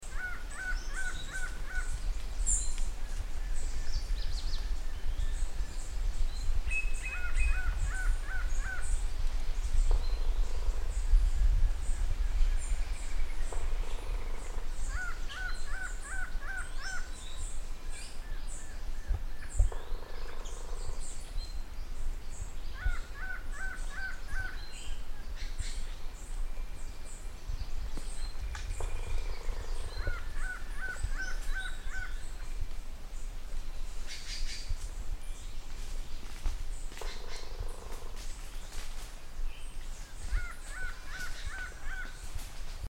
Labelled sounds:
Variable Antshrike (Thamnophilus caerulescens)
- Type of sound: song
- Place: Graça, Ceará, Brazil
- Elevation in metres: 900
- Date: 2021-10-25 08:48